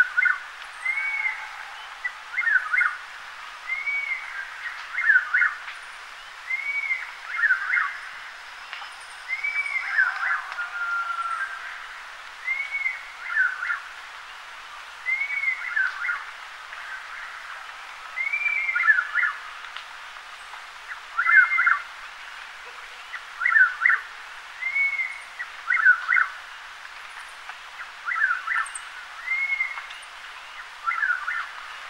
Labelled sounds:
Chuck-will's-widow (Antrostomus carolinensis)
- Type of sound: song